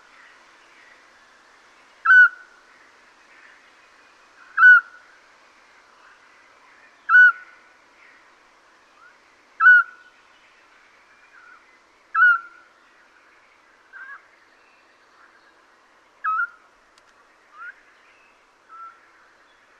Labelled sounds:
Eurasian Scops Owl (Otus scops)
- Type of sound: song